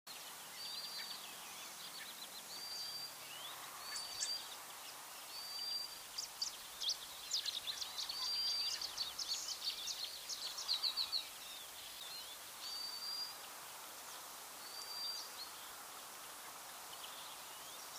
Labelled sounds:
Common Sandpiper (Actitis hypoleucos)
- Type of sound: call
- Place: corredor del guadaíra, sevilla, andalucía, Spain
- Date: 2015-09-20